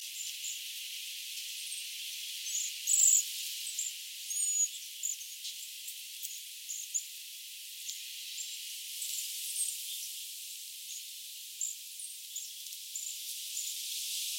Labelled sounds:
Cedar Waxwing (Bombycilla cedrorum)
- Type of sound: call, song
- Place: Peterborough, Peterborough County, Ontario, Canada
- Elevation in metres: 220
- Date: 2015-03-12 17:00
- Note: At least 6 cedar waxwings recorded across the street from my house. Was 10-20 ft from them. Took extra care to look for Bohemian Waxwing because some are around this winter. I could only find CEWA. Quality reduced because busy street at rush hour